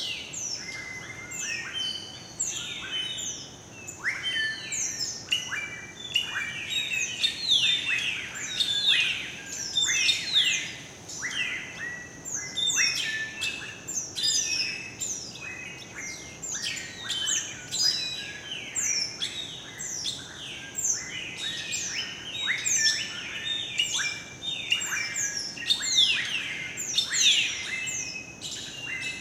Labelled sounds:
Melodious Blackbird (Dives dives)
- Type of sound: call